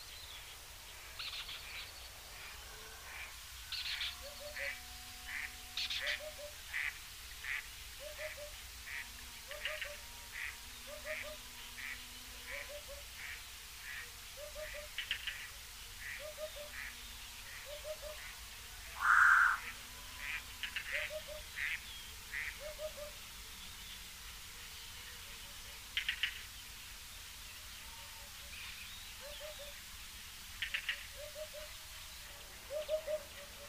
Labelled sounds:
Eurasian Hoopoe (Upupa epops)